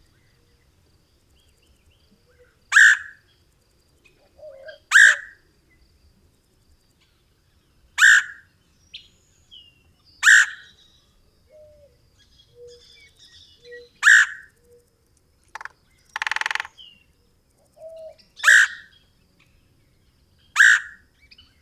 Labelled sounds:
Red-headed Woodpecker (Melanerpes erythrocephalus)